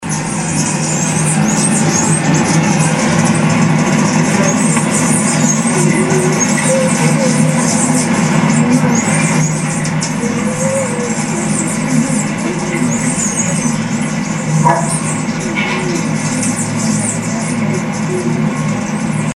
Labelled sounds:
Indigo-capped Hummingbird (Saucerottia cyanifrons)
- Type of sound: song
- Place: San Francisco de Sales (Cundinamarca), Colombia
- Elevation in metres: 1500
- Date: 2011-03-12 08:00
- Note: feeders